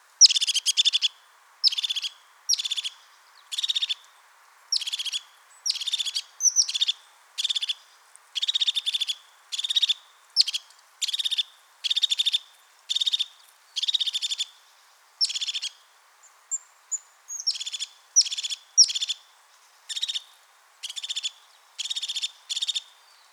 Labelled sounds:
European Crested Tit (Lophophanes cristatus)
- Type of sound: song
- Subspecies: cristatus
- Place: Włodawa (near Wlodawa), włodawski, lubelskie, Poland
- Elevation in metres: 170
- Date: 2019-03-20 09:00